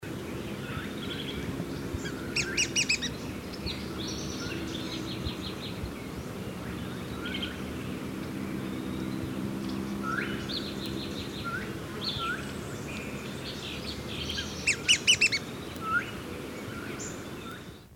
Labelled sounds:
Rufous-winged Tyrannulet (Mecocerculus calopterus)
- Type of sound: call
- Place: Loja: Tambo Negro 10 km E Macará, Ecuador
- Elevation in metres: 650
- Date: 1991-02-05 07:50